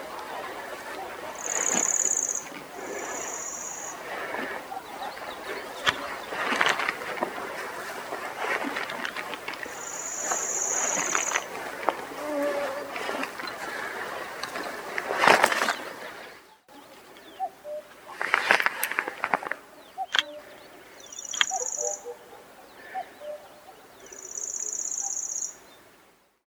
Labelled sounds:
Lanceolated Warbler (Locustella lanceolata)
- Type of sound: song